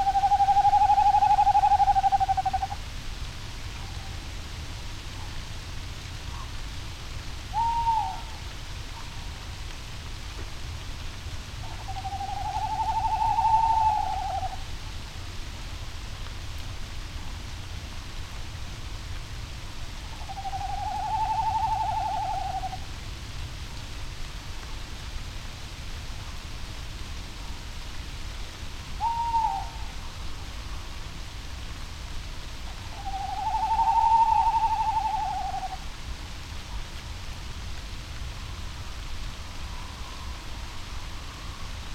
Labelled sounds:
Tawny Owl (Strix aluco)
- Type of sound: call